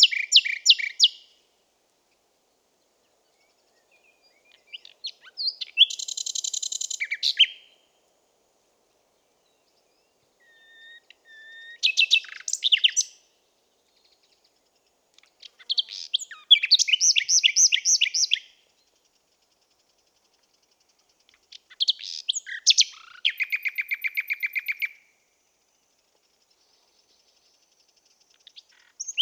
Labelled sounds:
Common Nightingale (Luscinia megarhynchos)
- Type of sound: song